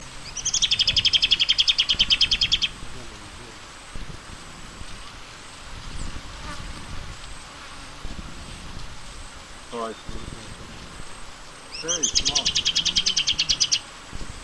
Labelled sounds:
Silver-eared Honeyeater (Lichmera alboauricularis)
- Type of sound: call
- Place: Dabra, Southern Mamberamo basin, Papua, Indonesia
- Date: 2000-09-05 11:15